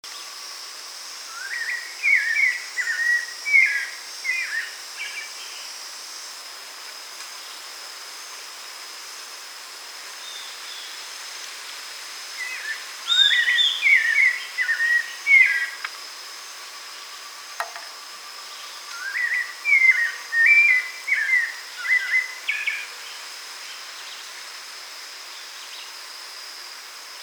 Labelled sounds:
White-necked Thrush (Turdus albicollis)
- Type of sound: song
- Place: PP Urugua-i, Misiones, Argentina
- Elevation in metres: 320
- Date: 2002-11-20 08:13
- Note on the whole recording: Islas Malvinas trail - humid forest - in mid-storey